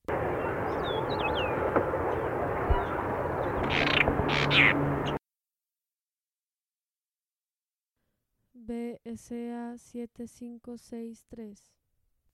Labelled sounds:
Apolinar's Wren (Cistothorus apolinari)
- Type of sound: song
- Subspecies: apolinari
- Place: Humedal de Tibanica, Bosa, Bogotá D.C., Colombia
- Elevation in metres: 2546
- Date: 2000-06-01